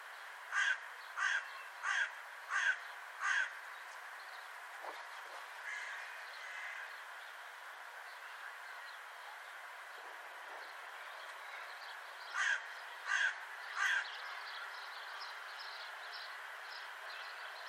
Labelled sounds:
Hooded Crow (Corvus cornix)
- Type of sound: call
- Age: adult
- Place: Berlin-Kreuzberg, Germany
- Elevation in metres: 40
- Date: 2022-06-21 09:30
- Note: Communicative call of a Hooded crow (Corvus cornix). Urban enviroment with basswood, maple and plane trees and various bushes nearby. Clear sky, ca. 19° C, light wind from nw. Recorded with a small hidden recorder close to the birds at a feeding place. NR and HPF applied